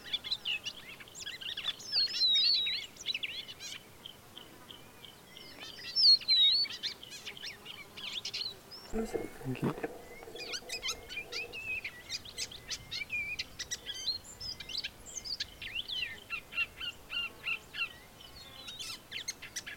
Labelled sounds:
Icterine Warbler (Hippolais icterina)
- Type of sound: song